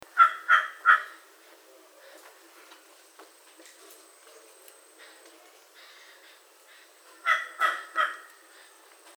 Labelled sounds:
Indian Jungle Crow (Corvus culminatus)
- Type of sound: call, song
- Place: Aldona, North Goa, Goa, India
- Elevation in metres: 0
- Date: 2012-10-19 12:24